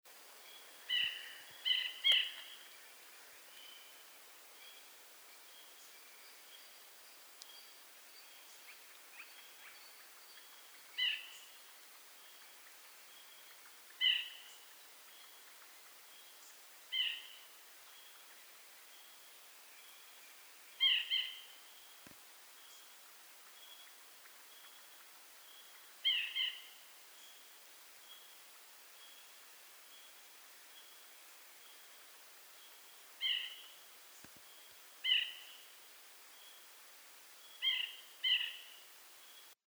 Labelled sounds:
White-breasted Nuthatch (Sitta carolinensis)
- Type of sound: call
- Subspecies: alexandrae
- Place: La Corona Arriba, Sierra San Pedro Martir, Baja California, Mexico
- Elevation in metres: 2500
- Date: 2012-08-17 15:39
- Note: Individual No 4 on this date